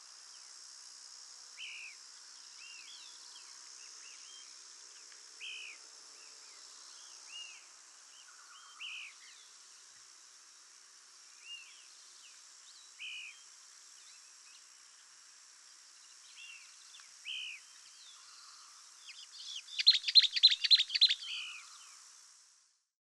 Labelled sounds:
Des Murs's Wiretail (Sylviorthorhynchus desmurii)
- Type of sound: song